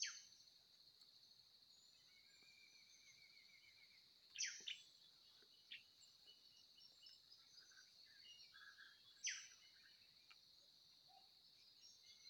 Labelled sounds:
Common Square-tailed Drongo (Dicrurus ludwigii)
- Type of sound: call